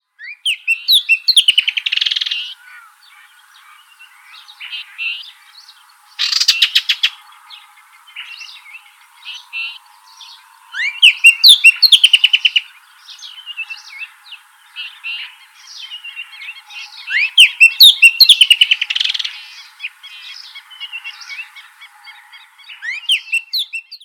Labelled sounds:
Southern Fiscal (Lanius collaris)
- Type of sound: call
- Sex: male
- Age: adult
- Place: City of Matlosana, Southern DC, North West, South Africa
- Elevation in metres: 1400
- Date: 2020-11-03 08:00
- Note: Calling from top of thorn tree